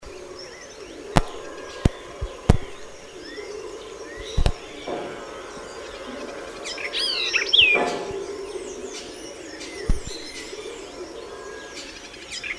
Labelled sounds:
House Wren (Troglodytes aedon)
- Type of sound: song
- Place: Puerto Lopez, Meta, Colombia
- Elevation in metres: 170
- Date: 2013-03-06 12:00